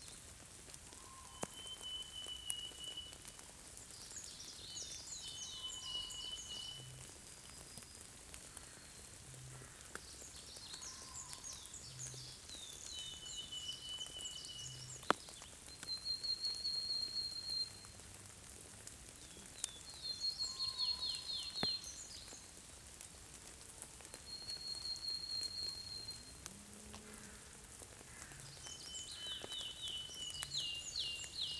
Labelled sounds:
Willow Tit (Poecile montanus)